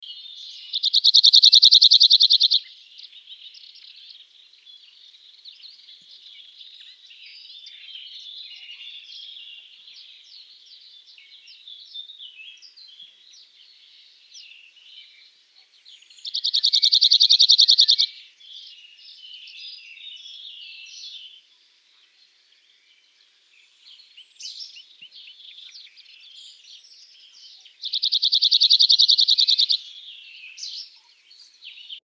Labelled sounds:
Cirl Bunting (Emberiza cirlus)
- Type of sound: song
- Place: Rienne, Namur, Belgium
- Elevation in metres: 360
- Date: 2018-05-19